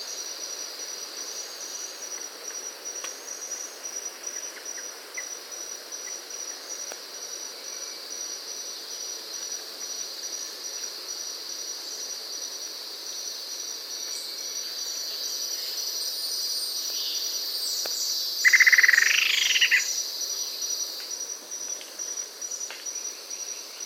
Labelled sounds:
Rusty-winged Antwren (Herpsilochmus frater)
- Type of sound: song